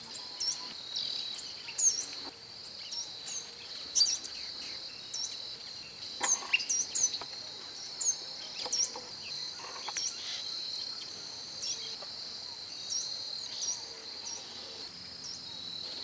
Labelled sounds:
Planalto Hermit (Phaethornis pretrei)
- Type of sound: call
- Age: adult
- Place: Caturaí-Goiás Rio dos peixes, Brazil
- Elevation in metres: 700
- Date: 2023-05-07 8:09
- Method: in the hand